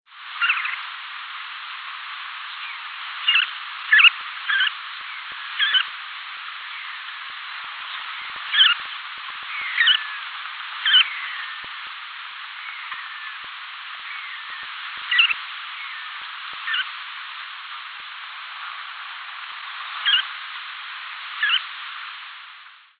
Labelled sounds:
Long-winged Harrier (Circus buffoni)
- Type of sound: call
- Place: Argentina Saladillo, Buenos Aires, Argentina